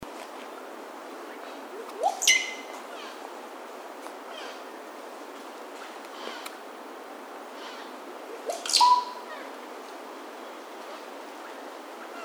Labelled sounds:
Russet-backed Oropendola (Psarocolius angustifrons)
- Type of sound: call, song
- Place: San Isidro quarry, Barinas, Venezuela
- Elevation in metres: 1500
- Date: 2008-01-21 09:50
- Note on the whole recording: Natural songs from a group about 5-6m up in second growth in cloudforest